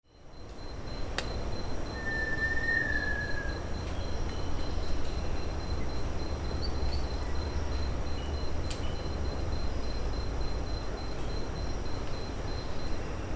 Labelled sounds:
Little Tinamou (Crypturellus soui)
- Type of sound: song
- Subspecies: nigriceps
- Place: Tundayme (Valle del Quimi), El Pangui, Zamora Chinchipe, Ecuador
- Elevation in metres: 1000
- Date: 2021-06-14 07:00